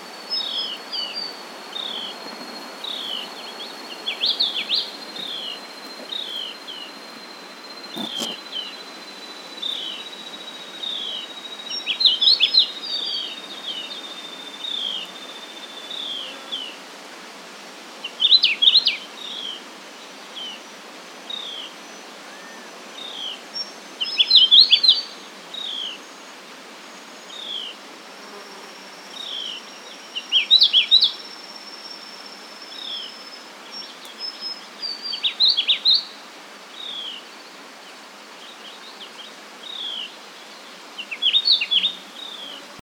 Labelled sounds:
Bianchi's Warbler (Phylloscopus valentini)
- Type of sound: song